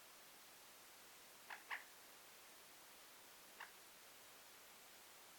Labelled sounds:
Common Moorhen (Gallinula chloropus)
- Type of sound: nocturnal flight call
- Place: Wilhelminaoord, Westerveld, Drenthe, Netherlands
- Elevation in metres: 10
- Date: 2022-08-22 02:59